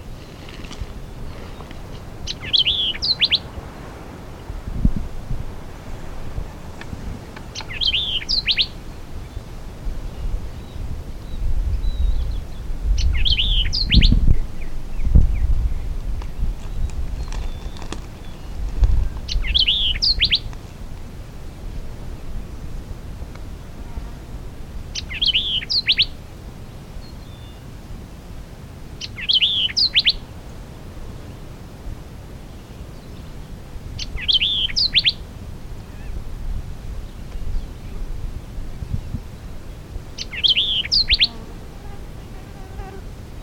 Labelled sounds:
White-eyed Vireo (Vireo griseus)
- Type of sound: song